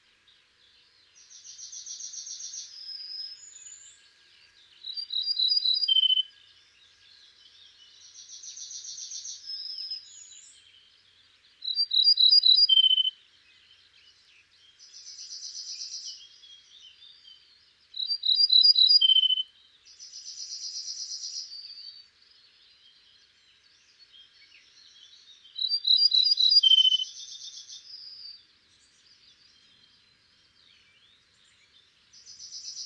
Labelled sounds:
Ortolan Bunting (Emberiza hortulana)
- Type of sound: song